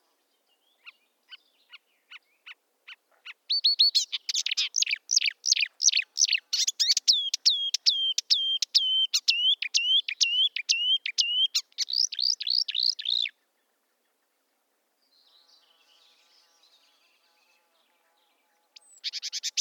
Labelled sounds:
Marsh Warbler (Acrocephalus palustris)
- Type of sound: song